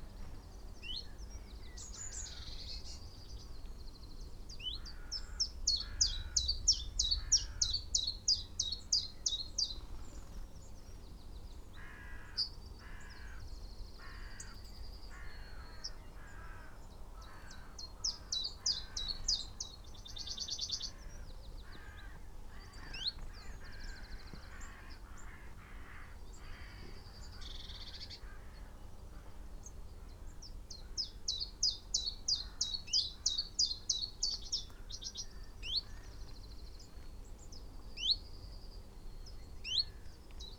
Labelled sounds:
Common Chiffchaff (Phylloscopus collybita)